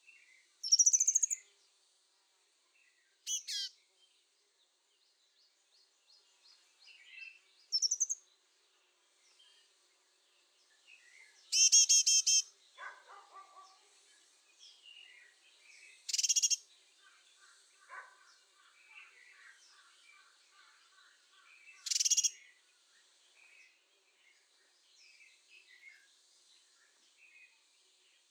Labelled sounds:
White-bellied Erpornis (Erpornis zantholeuca)
- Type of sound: call
- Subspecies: griseiloris
- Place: Pak Sha O, Sai Kung District, New Territories, Hong Kong, China
- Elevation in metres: 70
- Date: 2016-04-04 00:00
- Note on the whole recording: Foraging birds in evergreen broadleaf secondary woodland. Normalised, 8dB NR 12dB HP 800Hz. Gaps and dogs barking removed